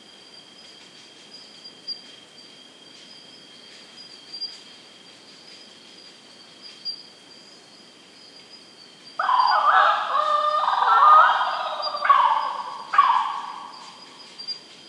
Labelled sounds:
Orange-footed Scrubfowl (Megapodius reinwardt)
- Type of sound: song